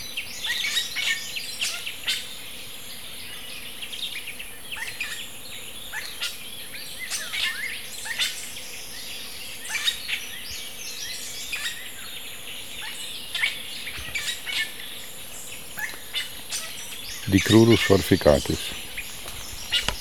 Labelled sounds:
Crested Drongo (Dicrurus forficatus)
- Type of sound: song
- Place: Andasibe, Perinet, Toamasina, Madagascar
- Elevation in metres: 950
- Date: 2010-12-30 08:00